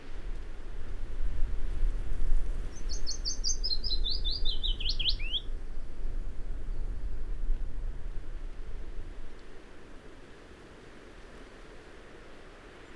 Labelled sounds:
Willow Warbler (Phylloscopus trochilus)
- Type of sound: song
- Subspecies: trochilus
- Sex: male
- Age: adult
- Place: Ryedale District (near West Lutton), North Yorkshire, England, United Kingdom
- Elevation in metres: 100
- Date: 2020-05-24 07:15